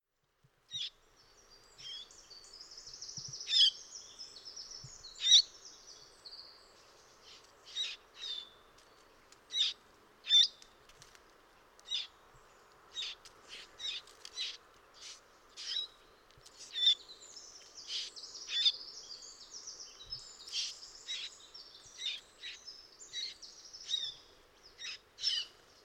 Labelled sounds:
Willow Warbler (Phylloscopus trochilus)
- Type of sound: begging call, call
- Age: juvenile
- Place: Oxsta, Sundsvall, Västernorrlands län, Sweden
- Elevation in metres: 20
- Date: 2021-08-06 05:30
- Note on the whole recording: 4 juvenile Phylloscopus trochilus begging for food